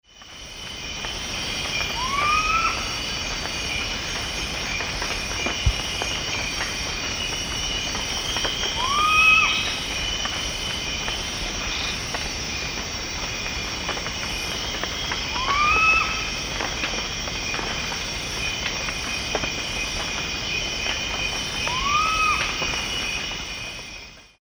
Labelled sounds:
Mottled Owl (Strix virgata)
- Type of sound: call
- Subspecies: virgata
- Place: Esmeraldas: Playa de Oro, village and vicinity, Río Santiago, Ecuador
- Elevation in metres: 250
- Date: 1997-05-06